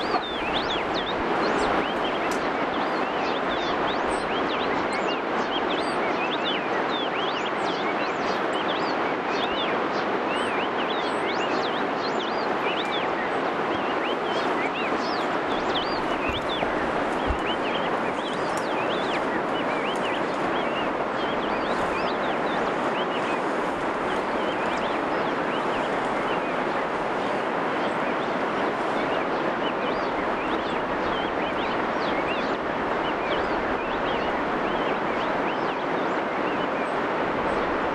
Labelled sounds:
Plain-tailed Wren (Pheugopedius euophrys)